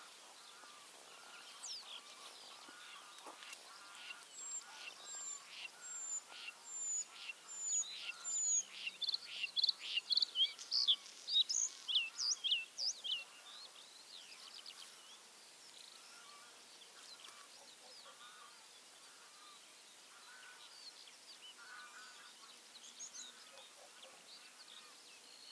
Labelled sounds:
Bluethroat (Luscinia svecica)
- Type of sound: song
- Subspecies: cyanecula
- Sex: male
- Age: adult
- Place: Uckermark (near Schwedt), Gatow, Fiddichower Polder, Brandenburg, Germany
- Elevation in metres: 0
- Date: 2022-04-16 09:00
- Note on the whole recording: Filters used: Amplification, High Pass (2000Hz), dog barking in the background